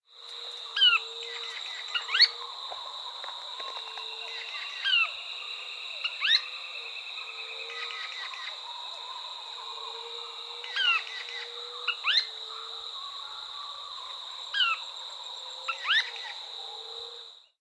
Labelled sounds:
Plain-crowned Spinetail (Synallaxis gujanensis)
- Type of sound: ID certainty 100%. (Archiv. tape 525 side A track 16 seq. A)